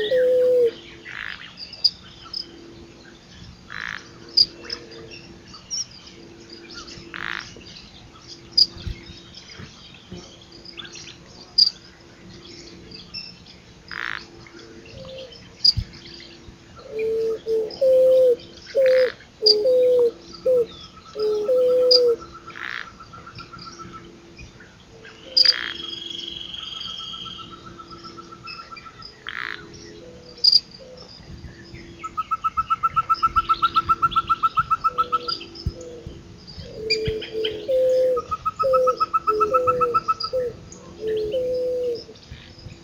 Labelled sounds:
West Peruvian Dove (Zenaida meloda)
- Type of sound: call